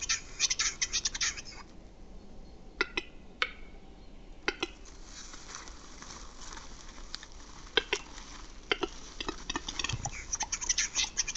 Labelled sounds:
Western Capercaillie (Tetrao urogallus)